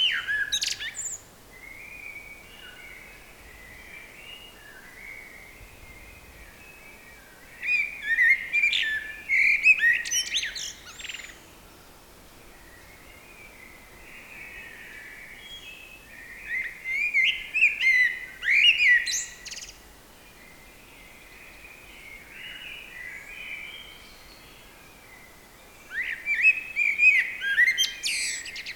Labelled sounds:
Common Blackbird (Turdus merula)
- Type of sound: song